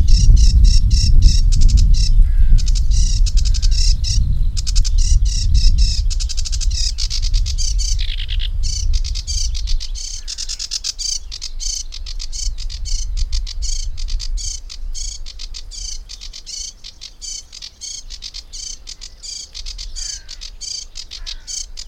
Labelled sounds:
Sedge Warbler (Acrocephalus schoenobaenus)
- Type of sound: song